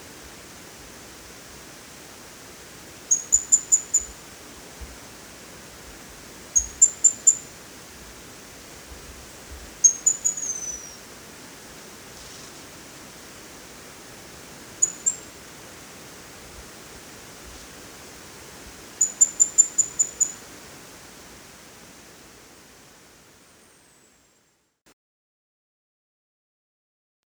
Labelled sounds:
Green-and-black Fruiteater (Pipreola riefferii)
- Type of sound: song